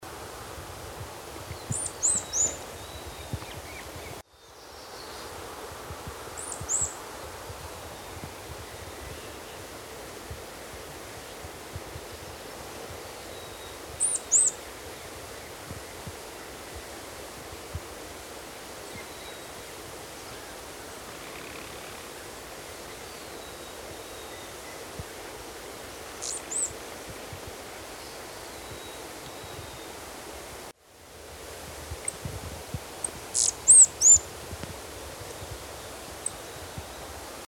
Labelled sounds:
Neblina Metaltail (Metallura odomae)
- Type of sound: flight call
- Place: Zamora-Chinchipe: páramo of Cordillera Las Lagunillas, Ecuador
- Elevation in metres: 3250
- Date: 2004-11-17 06:45